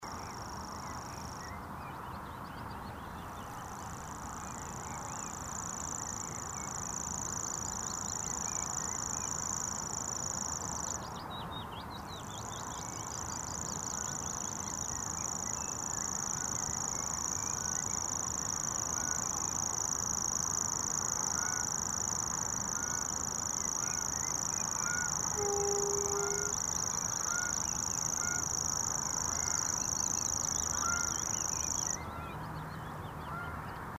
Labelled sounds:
Common Grasshopper Warbler (Locustella naevia)
- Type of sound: song
- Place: Arcot Pond, Northumberland, United Kingdom
- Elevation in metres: 64
- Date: 2011-04-24 20:30